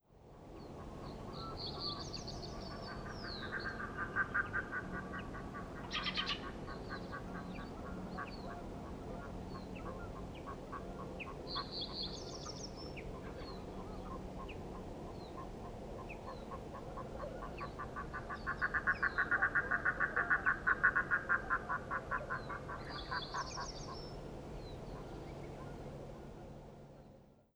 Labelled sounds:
Red-throated Loon (Gavia stellata)
- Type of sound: flight call
- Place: Skärjavan, Rönnholm, Nordmaling Municipality, Västerbottens län, Sweden
- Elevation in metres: 10
- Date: 2021-04-25 06:00